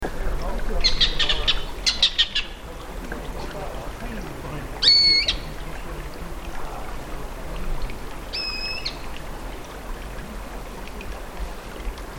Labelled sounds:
Eared Quetzal (Euptilotis neoxenus)
- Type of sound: alarm call, call
- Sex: male
- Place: San Simon, Cochise County, Arizona, United States
- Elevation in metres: 1700
- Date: 2020-06-15 18:30
- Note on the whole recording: This is an immature male which has been seen in the canyon for a handfull of days drawing large crowds to see it. It was photographed at 10 am in a completely different canyon 11 miles car travel (maybe less for the direct flight). The bird is reported as being fairly vocal as I got to witness. It was near dusk and the bird flew in quite vocal to it's seemingly popular roost. I was a good 150 feet away from the bird that was across the canyon in mid canopy level. Habitat is riparian canyon with sycamores in pine oak woodland canyon setting. The audio was not altered